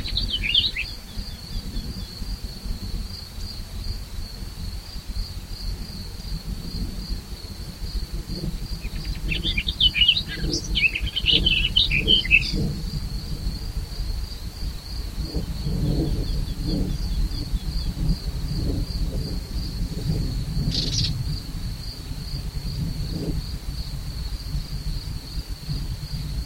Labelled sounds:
Barred Warbler (Curruca nisoria)